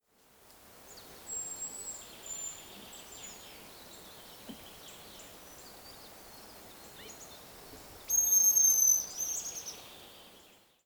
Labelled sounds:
Hazel Grouse (Tetrastes bonasia)
- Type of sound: song
- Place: Gmina Dubeninki (near Czarnowo Średnie), gołdapski, Warmińsko-Mazurskie, Poland
- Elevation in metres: 190
- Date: 2020-04-30 11:00
- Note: Mixed temperate forest. Autonomous recordes (AudioMoth)